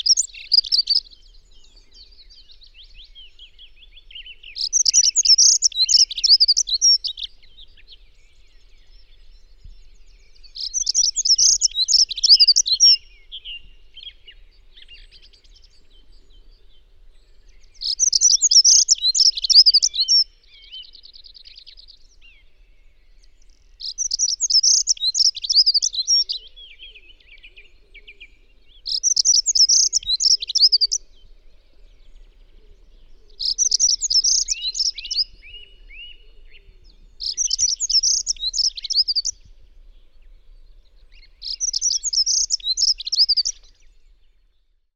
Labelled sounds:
Dunnock (Prunella modularis)
- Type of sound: song